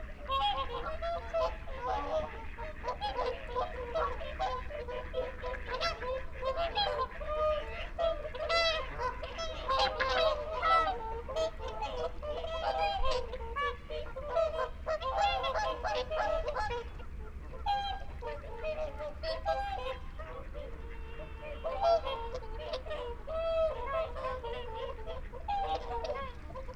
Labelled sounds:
Whooper Swan (Cygnus cygnus)